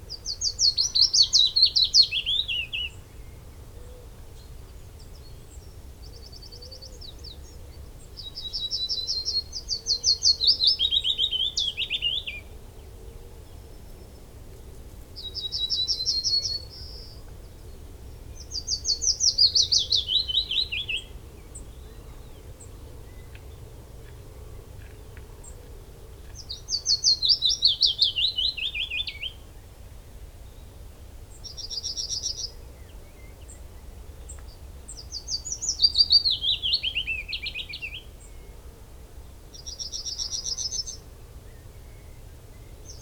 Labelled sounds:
Willow Warbler (Phylloscopus trochilus)
- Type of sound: song